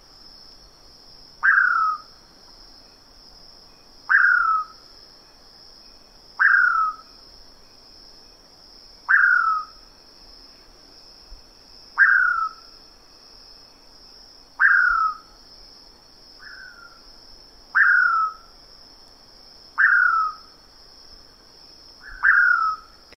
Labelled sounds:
Ocellated Poorwill (Nyctiphrynus ocellatus)
- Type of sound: song